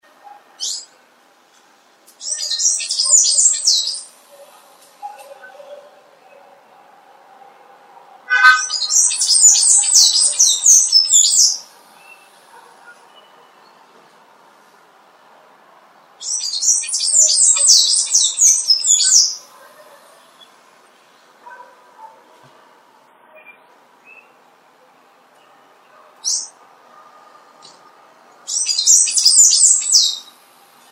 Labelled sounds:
Palm Tanager (Thraupis palmarum)
- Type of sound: song
- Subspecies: palmarum
- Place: Rua Amaral Gurgel, Santos, São Paulo, Brazil
- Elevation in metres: 10
- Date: 2015-09-30 08:30